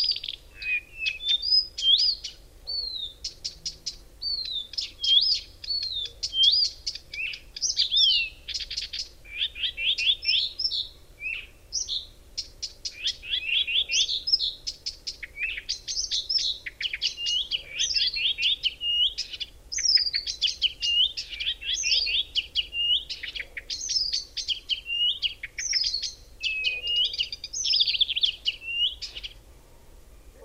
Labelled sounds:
Blyth's Reed Warbler (Acrocephalus dumetorum)